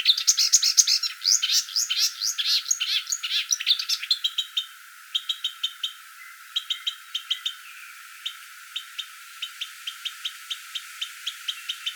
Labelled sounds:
Marsh Warbler (Acrocephalus palustris)